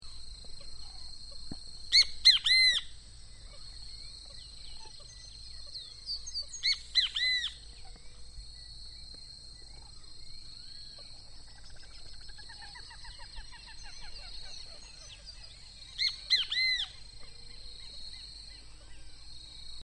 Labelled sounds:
Great Kiskadee (Pitangus sulphuratus)
- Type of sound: song
- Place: Reserva Ecológica de Guapi Açu (REGUA), RJ, Brazil
- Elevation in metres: 30
- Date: 2011-11-20 07:15
- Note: Natural song. Recorded from the footpaths around the large wetlands near the lodge